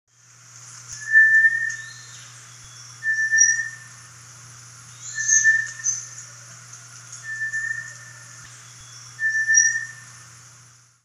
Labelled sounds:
Cinereous Tinamou (Crypturellus cinereus)
- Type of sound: song
- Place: Sinop, Mato Grosso, Brazil
- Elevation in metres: 340
- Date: 2017-09-19 07:30
- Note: Very common in the region, there were almost 4 individuals vocalizing in the same place that day. With Lisa Miron and Maickel Sand